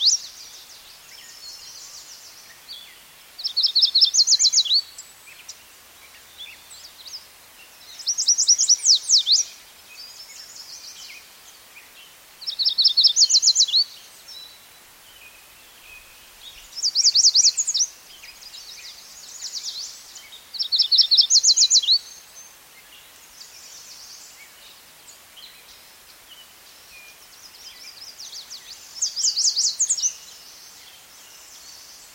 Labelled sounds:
American Yellow Warbler (Setophaga aestiva)
- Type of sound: song